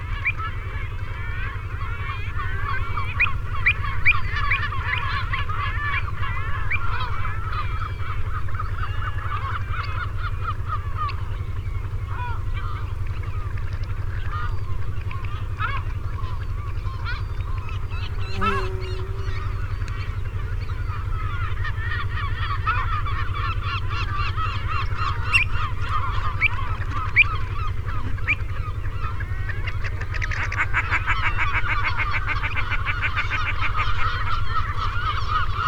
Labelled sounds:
Pied Avocet (Recurvirostra avosetta)